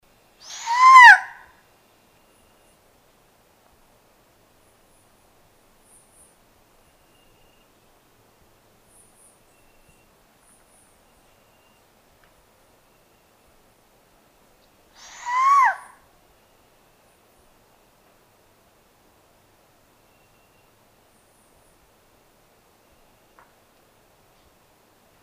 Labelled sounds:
Black-banded Owl (Strix huhula)
- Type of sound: call
- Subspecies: unknown
- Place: Cabañas San Isidro, Cosanga, Napo, Ecuador
- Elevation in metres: 2100
- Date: 2010-10-01 22:00
- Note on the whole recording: the San Isidro mystery owl; these calls from an apparently adult bird hunting for moths at lights around the lodge buildings